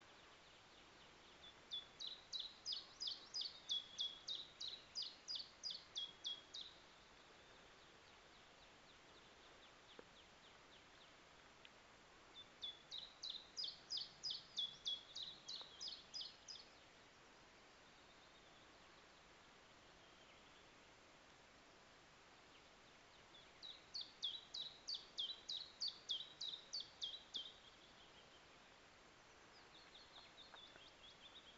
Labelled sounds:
Common Chiffchaff (Phylloscopus collybita)
- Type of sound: song
- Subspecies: abietinus
- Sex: male
- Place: Zvenigovsky District, Mari El Republic, Russian Federation
- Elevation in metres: 120
- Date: 2013-05-04 12:00